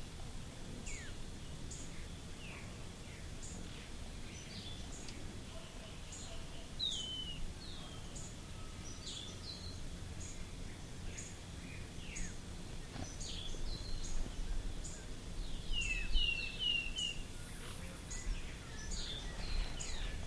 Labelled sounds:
Recurve-billed Bushbird (Clytoctantes alixii)
- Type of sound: song